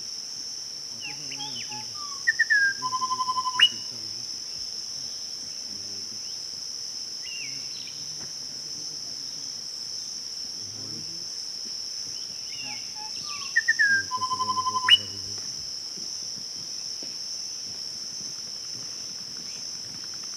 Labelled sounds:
Rufous-and-white Wren (Thryophilus rufalbus)
- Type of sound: song